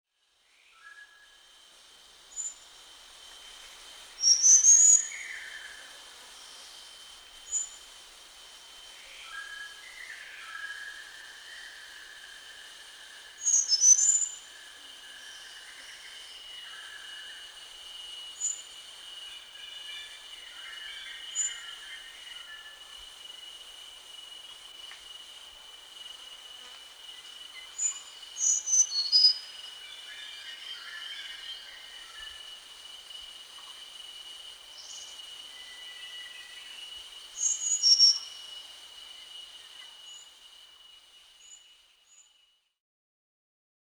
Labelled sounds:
Rufous-chested Flycatcher (Ficedula dumetoria)
- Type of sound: song
- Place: Danum Valley, Sabah, Borneo, Malaysia
- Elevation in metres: 240